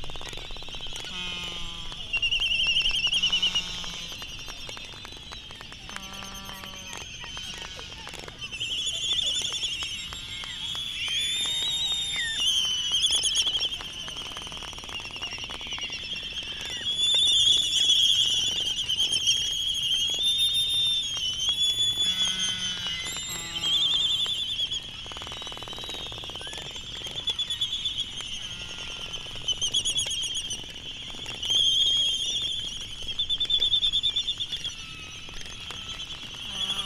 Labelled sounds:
Laysan Albatross (Phoebastria immutabilis)